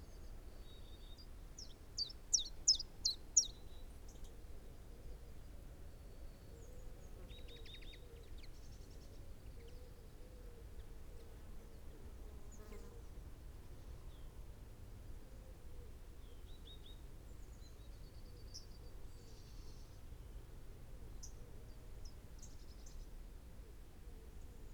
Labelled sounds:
Common Chiffchaff (Phylloscopus collybita)